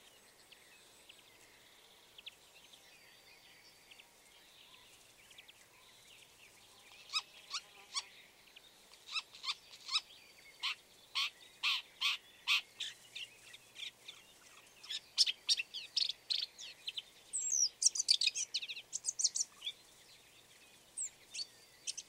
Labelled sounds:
Red-backed Shrike (Lanius collurio)